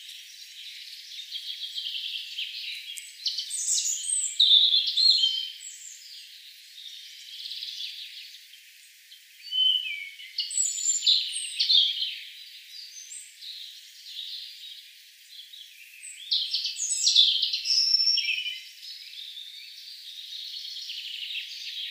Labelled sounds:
European Robin (Erithacus rubecula)
- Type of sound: song